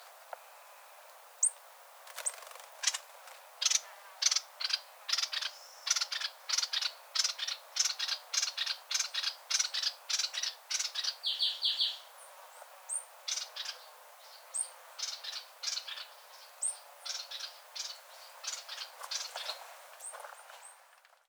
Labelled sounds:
Peruvian Wren (Cinnycerthia peruana)
- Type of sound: call
- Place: Cresta San Lorenzo, Amazonas, Peru
- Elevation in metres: 3100
- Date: 2023-11-10 10:30